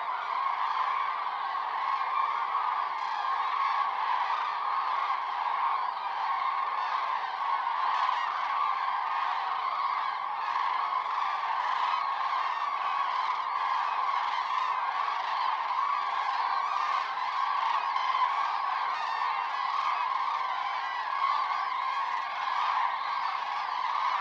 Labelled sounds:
Common Crane (Grus grus)